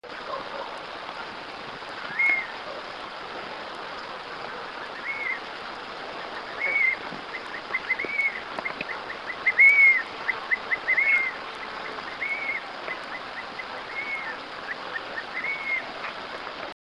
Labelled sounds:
Black Hawk-Eagle (Spizaetus tyrannus)
- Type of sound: song
- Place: APA Capivari Monos, São Paulo, SP, Brazil
- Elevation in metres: 780
- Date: 2009-04-20 09:40